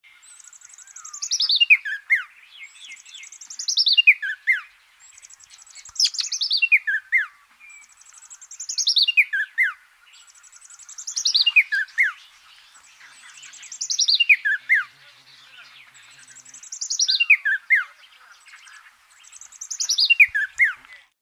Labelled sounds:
Superciliated Wren (Cantorchilus superciliaris)
- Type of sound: song
- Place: El Limon, Lambayeque, Peru
- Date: 2007-12-25 10:45
- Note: ID certainty 100%. (Archiv. tape 521 side A track 144 seq. A)